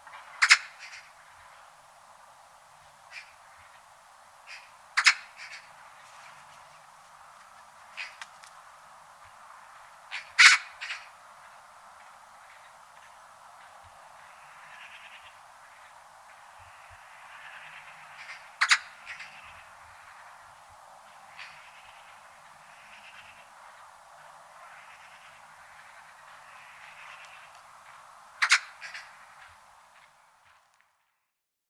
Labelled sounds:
Eurasian Magpie (Pica pica)